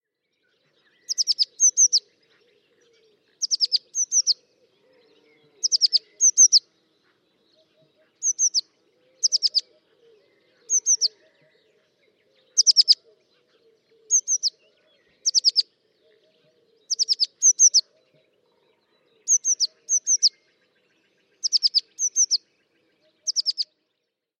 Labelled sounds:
Eurasian Blue Tit (Cyanistes caeruleus)
- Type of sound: song
- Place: Chassey, Côte-d'Or, Bourgogne-Franche-Comté, France
- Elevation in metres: 320
- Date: 2020-04-15 15:15